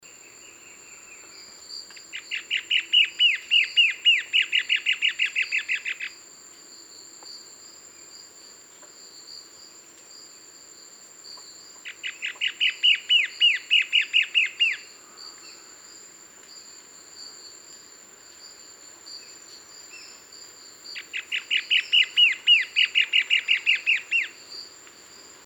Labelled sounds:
Silvery-flanked Antwren (Myrmotherula luctuosa)
- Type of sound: call
- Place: Reserva Natural da Vale do Rio Doce, ES, Brazil
- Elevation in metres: 40
- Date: 2004-03-13 07:51